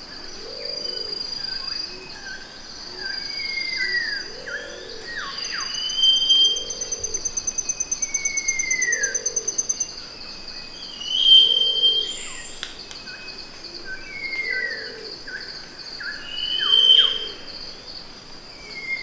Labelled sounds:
Chestnut-bellied Monarch (Monarcha castaneiventris)
- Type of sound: song